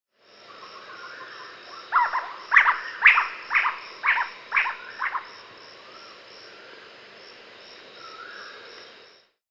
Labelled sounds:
Asian Barred Owlet (Glaucidium cuculoides)
- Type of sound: call
- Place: Nameri Eco Camp, Assam, India
- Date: 2018-03-29 05:00